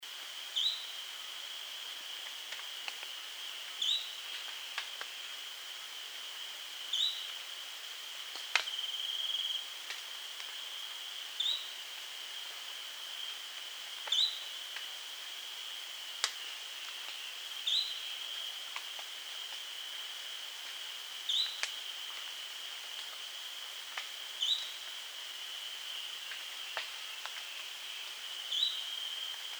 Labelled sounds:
Painted Manakin (Machaeropterus eckelberryi)
- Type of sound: song
- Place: High camp ridge, Loreto, Peru
- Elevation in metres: 1300
- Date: 1996-07-12 07:00